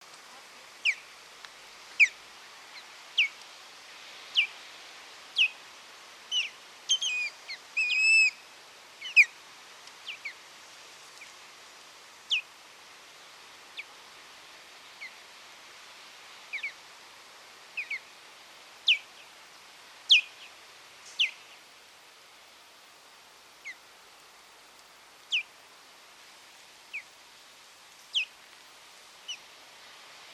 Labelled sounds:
Western Osprey (Pandion haliaetus)
- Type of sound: flight call
- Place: Sal Rei, Boa Vista, Cape Verde
- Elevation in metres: 10
- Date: 2019-01-25 10:00
- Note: Courtship of 3 birds in flight